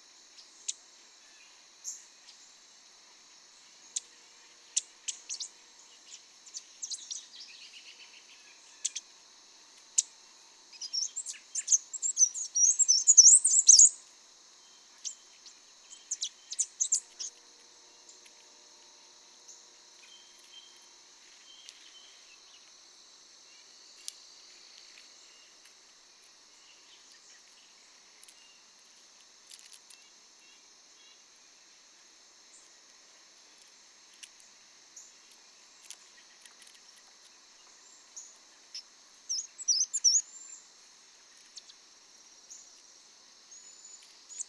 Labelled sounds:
Black-and-white Warbler (Mniotilta varia)